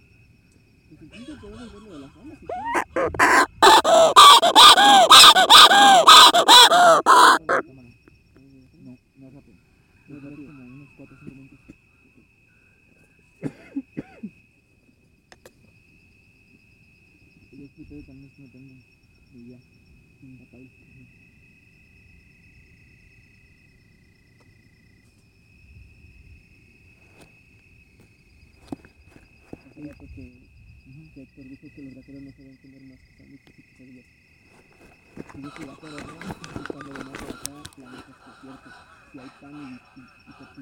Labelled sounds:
Townsend's Shearwater (Puffinus auricularis)
- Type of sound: call